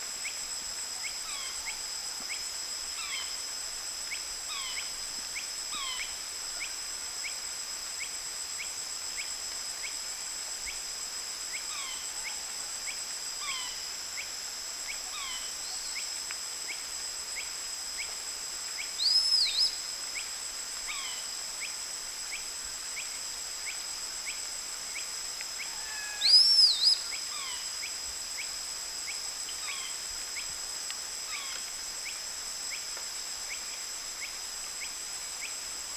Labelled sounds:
Double-toothed Kite (Harpagus bidentatus)